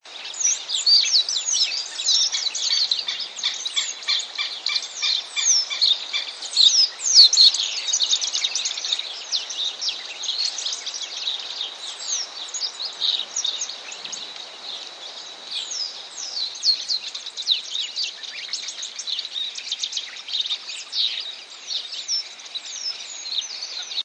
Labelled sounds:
Shiny Cowbird (Molothrus bonariensis)
- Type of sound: song
- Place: Porteiras, Altinho, Pernambuco, Brazil
- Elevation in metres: 340
- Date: 2005-12-26 11:00
- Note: group perched in a tree in an open area